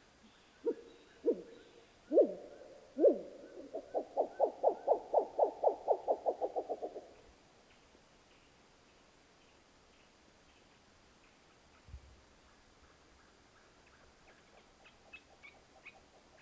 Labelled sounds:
Mottled Owl (Strix virgata)